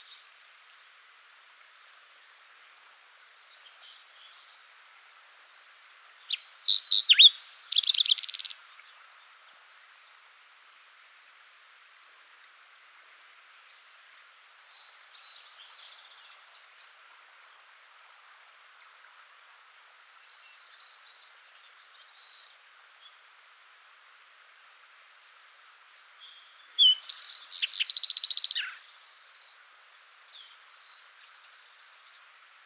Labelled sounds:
Green-tailed Towhee (Pipilo chlorurus)
- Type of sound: song